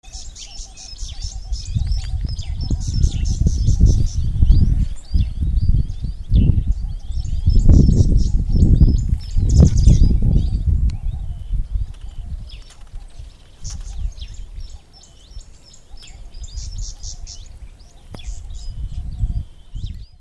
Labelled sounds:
Tawny-flanked Prinia (Prinia subflava)
- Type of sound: call, song
- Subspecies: subflava
- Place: Burkina Faso Zam area, Burkina Faso
- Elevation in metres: 280
- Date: 2011-05-15 08:30